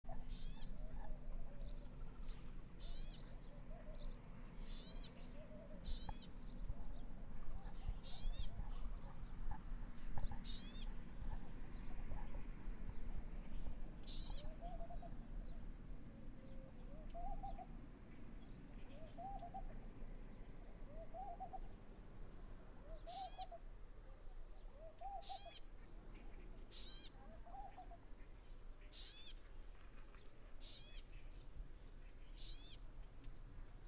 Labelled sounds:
Nile Valley Sunbird (Hedydipna metallica)
- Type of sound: call
- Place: Mudayy, Dhofar Governorate, Oman
- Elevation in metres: 550
- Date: 2019-02-18 16:30